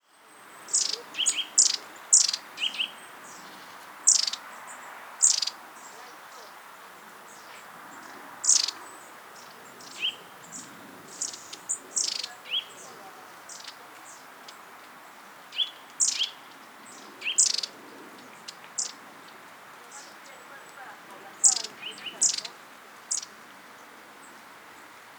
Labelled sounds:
Long-tailed Tit (Aegithalos caudatus)
- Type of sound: alarm call, call
- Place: Marnaves, Tarn, Occitanie, France
- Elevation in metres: 220
- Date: 2016-11-27 13:35
- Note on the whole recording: Alarm calls from 00:52 on. High-pass filtered (1000Hz, 6dB)